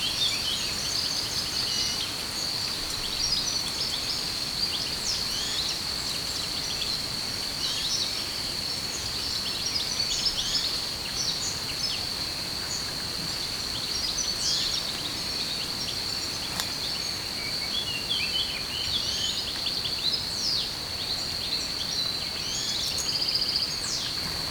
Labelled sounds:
European Goldfinch (Carduelis carduelis)
- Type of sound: call, song
- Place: Santiago (near Tavira), Tavira, Faro, Portugal
- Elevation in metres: 10
- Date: 2019-04-02 18:38